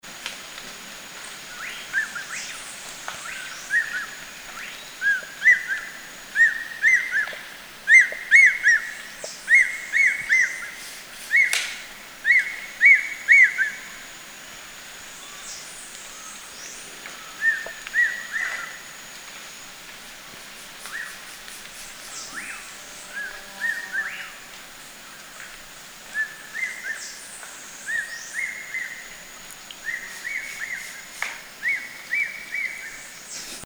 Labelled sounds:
Ornate Hawk-Eagle (Spizaetus ornatus)
- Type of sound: canto
- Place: Trilha do Simoxenops - Carajás, Parauapebas-PA, Pará, Brazil
- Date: 2017-04-06 12:30
- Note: habitat:Amazônia - Centro Xingu; recorder:Sony PCM-M10; microphone:Sennheiser ME-066; volume setting:7.; weather:Nublado